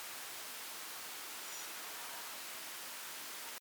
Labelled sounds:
Spotted Flycatcher (Muscicapa striata)
- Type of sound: Nocturnal flight call, flight call
- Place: Tarnos, Landes, Nouvelle-Aquitaine, France
- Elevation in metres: 40
- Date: 2019-05-01 01:35